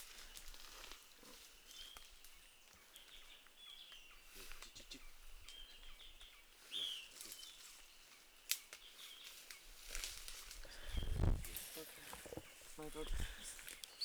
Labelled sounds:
Sierran Elaenia (Elaenia pallatangae)
- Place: Yambrasbamba District (near Yambrasbamba), Bongara, Amazonas, Peru
- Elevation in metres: 2300
- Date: 2021-12-15 07:00